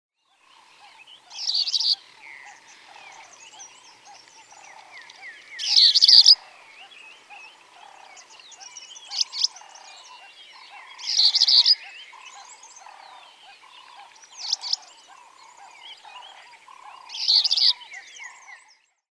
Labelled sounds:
Brimstone Canary (Crithagra sulphurata)
- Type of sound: song
- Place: Bontebok National Park, Swellendam, Western Cape, South Africa
- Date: 2017-09-29 09:00
- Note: Short song